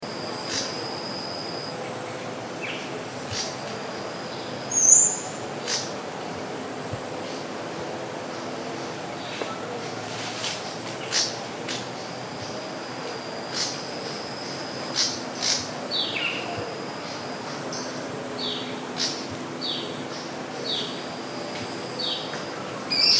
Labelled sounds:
White-tailed Monarch (Symposiachrus leucurus)
- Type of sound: call
- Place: Kai Kecil, Indonesia
- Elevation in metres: 2
- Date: 2012-08-22 16:00